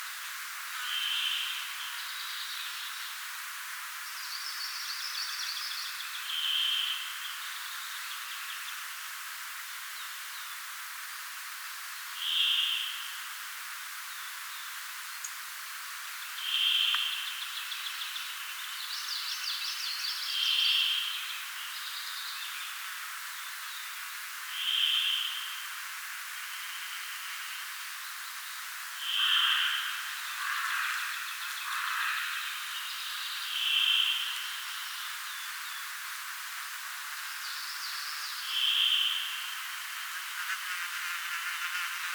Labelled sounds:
Brambling (Fringilla montifringilla)
- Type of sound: call
- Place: Baikal Ringing Station, Tankhoy, Irkutsk, Russian Federation
- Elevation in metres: 440
- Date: 2018-06-09 09:49